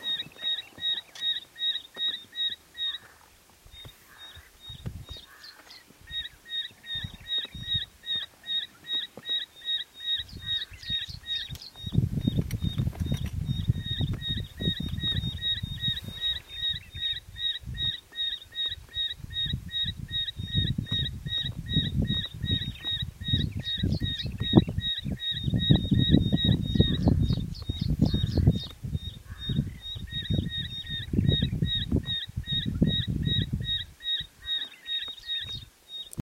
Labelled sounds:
Karoo Eremomela (Eremomela gregalis)
- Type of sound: song
- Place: Aberdeen Plain, Western District, Eastern Cape, South Africa
- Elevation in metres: 800
- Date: 2016-07-25 14:00
- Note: Single individual calling from the top of a small shrub on a karooid plain